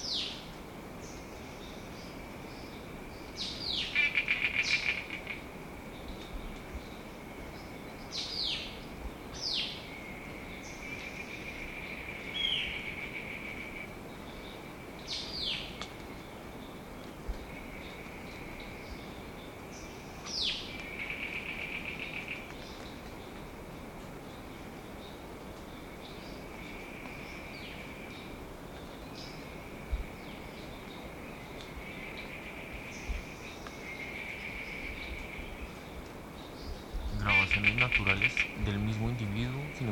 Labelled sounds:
White-capped Tanager (Sericossypha albocristata)